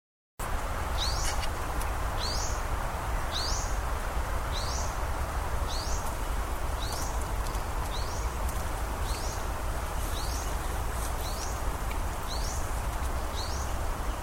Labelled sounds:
Hooded Mountain Tanager (Buthraupis montana)
- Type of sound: song
- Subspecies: cucullata
- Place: La Libertad, Cañar, Ecuador
- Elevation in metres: 3000
- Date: 2002-08-09 6:10